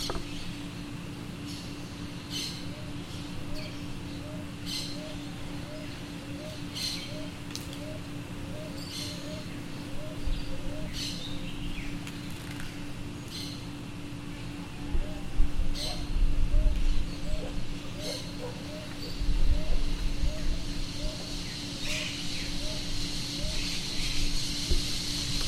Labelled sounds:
Ruddy Ground Dove (Columbina talpacoti)
- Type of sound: song
- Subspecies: rufipennis
- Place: Fonseca, Fonseca, La Guajira, Colombia
- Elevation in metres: 190
- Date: 2016-06-28 05:00
- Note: Within the town of Fonseca. Recording distance was aprox 5 meters